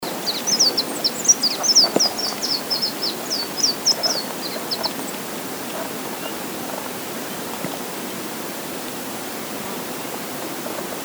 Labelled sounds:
Moustached Flowerpiercer (Diglossa mystacalis)
- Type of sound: song
- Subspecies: mystacalis
- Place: Sta Cruz: at hgw 7, 2.8 km ESE Siberia, Bolivia
- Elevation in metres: 2970
- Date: 2023-01-28 11:23